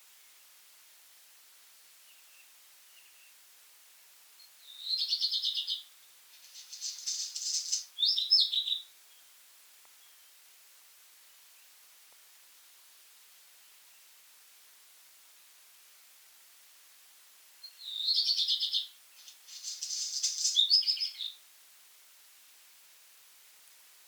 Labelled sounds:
Black Redstart (Phoenicurus ochruros)